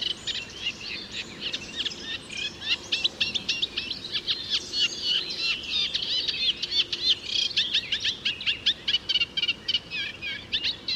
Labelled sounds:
Eurasian Reed Warbler (Acrocephalus scirpaceus)
- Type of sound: song